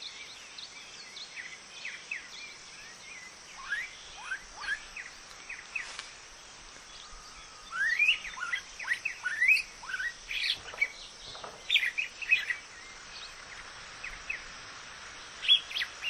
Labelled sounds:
Black-capped Donacobius (Donacobius atricapilla)
- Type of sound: song